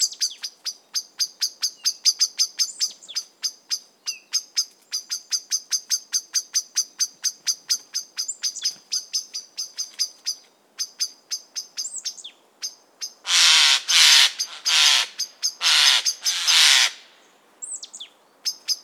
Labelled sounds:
Common Blackbird (Turdus merula)